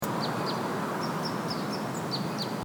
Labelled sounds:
Red Crossbill (Loxia curvirostra)
- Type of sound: flight call
- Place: Aberdeen, Grays Harbor County, Washington, United States
- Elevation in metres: 50
- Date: 2015-06-22 12:00
- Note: No editing. Flyby with brief pause in top of conifer